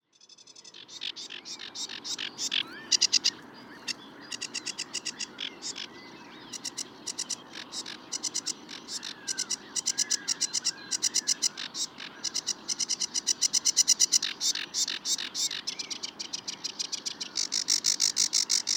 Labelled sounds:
Sedge Warbler (Acrocephalus schoenobaenus)
- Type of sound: song
- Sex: male
- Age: adult
- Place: Fysingen, Sigtuna Municipality, Stockholms län, Sweden
- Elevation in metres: 0
- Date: 2023-05-21 07:30